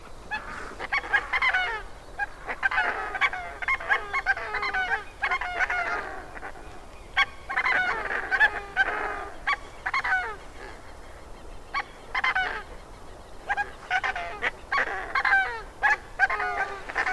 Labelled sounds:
Coscoroba Swan (Coscoroba coscoroba)
- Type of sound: call
- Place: Taim area, Rio Grande do Sul, Brazil
- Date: 2005-08-07 11:00
- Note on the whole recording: ID certainty 100%. (Archiv. tape 381 side B track 28 seq. B)